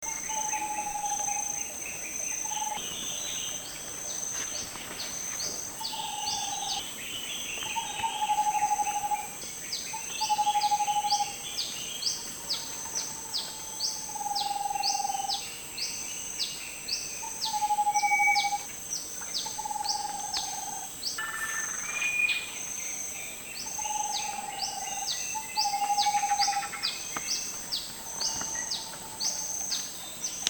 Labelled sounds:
Chestnut-winged Babbler (Cyanoderma erythropterum)
- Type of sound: song
- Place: Gunung Mulu NP, Sarawak, Borneo, Malaysia
- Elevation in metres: 120
- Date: 2017-12-22 09:30